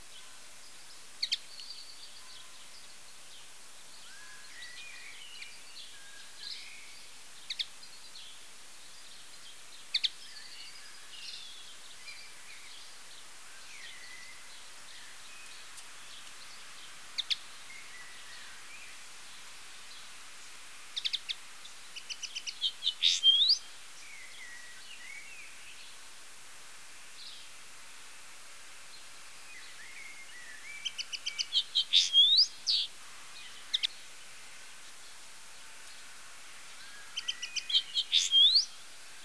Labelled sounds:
Common Linnet (Linaria cannabina)
- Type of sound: call, song
- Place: Hagenheim (near Hofstetten), Landsberg/Lech, Oberbayern, Bayern, Germany
- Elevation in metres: 700
- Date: 2016-05-09 08:46
- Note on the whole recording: first time since years a Common Linnet is singing in the garden, mostly in one special tree, same bird as in XC315116